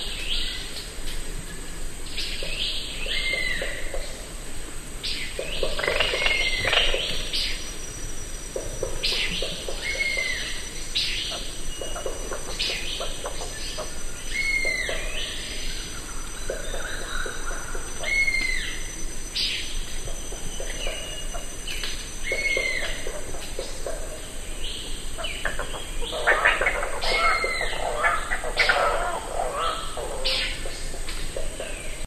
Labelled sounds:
Red-bearded Bee-eater (Nyctyornis amictus)
- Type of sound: call